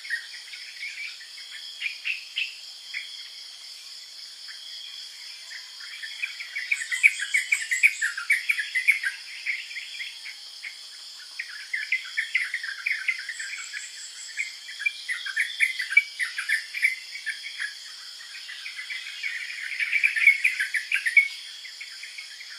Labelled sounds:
Yellow-vented Bulbul (Pycnonotus goiavier)
- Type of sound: song